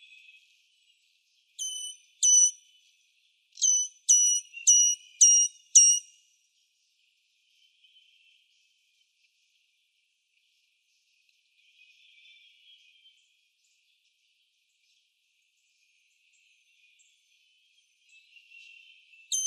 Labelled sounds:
Violet-crowned Hummingbird (Leucolia violiceps)
- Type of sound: song